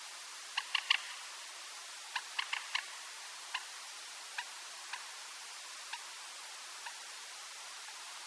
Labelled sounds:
Common Moorhen (Gallinula chloropus)
- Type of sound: nocturnal flight call
- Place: Bremerhaven, Bremen, Germany
- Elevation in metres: 10
- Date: 2021-05-01 22:30